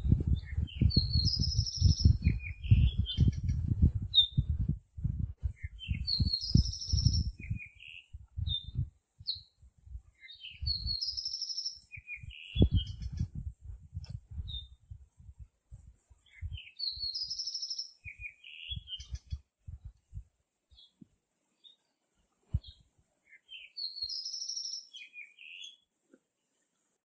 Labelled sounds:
Apapane (Himatione sanguinea)
- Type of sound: song